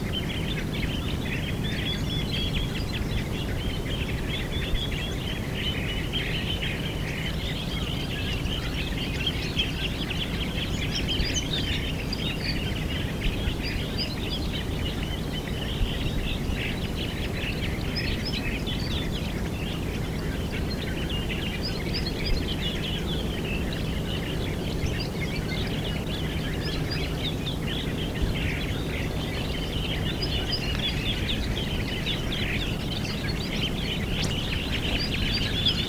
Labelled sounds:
Parrot Crossbill (Loxia pytyopsittacus)
- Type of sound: song